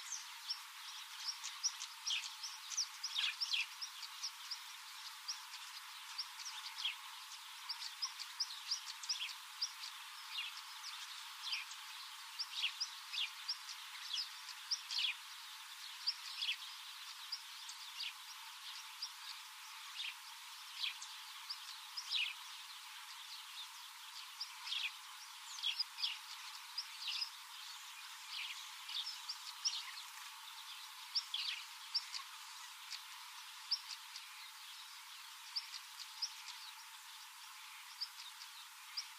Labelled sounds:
European Stonechat (Saxicola rubicola)